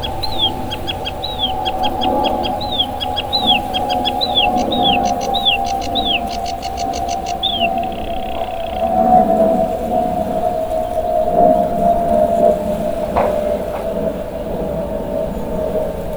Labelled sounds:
Sedge Warbler (Acrocephalus schoenobaenus)
- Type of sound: song